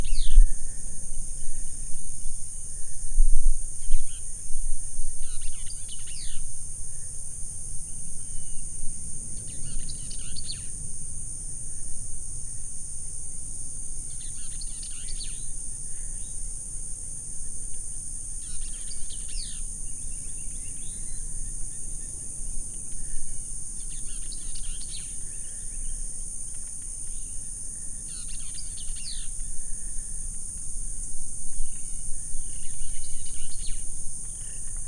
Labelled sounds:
Bell's Vireo (Vireo bellii)
- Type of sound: song
- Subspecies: bellii
- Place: 4 (near Mansfield), Red River Parish, Louisiana, United States
- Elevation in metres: 40
- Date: 2013-08-24 08:03
- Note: Better cut. Same bird mentioned from previous survey- in Baccharis clump/ weedy grassy thicket just northwest of farmhouse. Was detected only later in summer although the area was also surveyed stop mostly prior to that